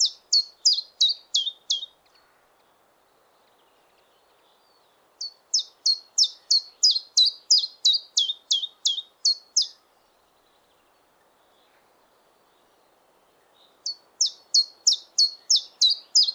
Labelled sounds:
Common Chiffchaff (Phylloscopus collybita)
- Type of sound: song